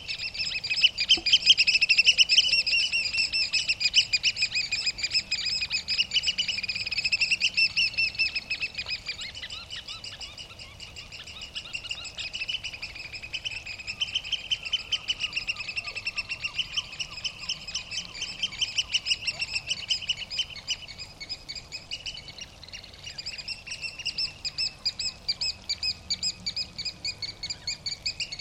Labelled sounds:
Eurasian Oystercatcher (Haematopus ostralegus)
- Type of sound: call